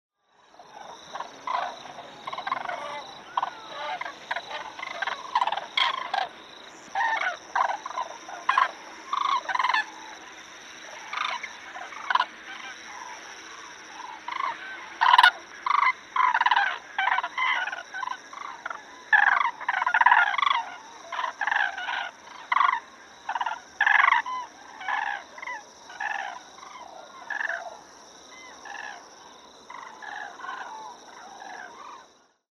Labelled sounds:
Common Crane (Grus grus)
- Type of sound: call
- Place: Lake Cheleleka, Ethiopia
- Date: 2015-12-18 18:30
- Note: Birds at roost